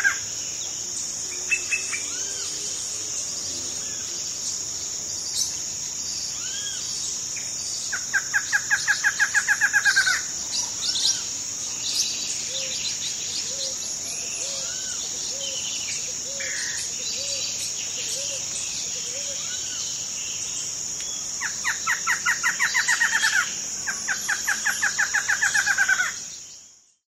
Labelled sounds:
Bar-crested Antshrike (Thamnophilus multistriatus)
- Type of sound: duet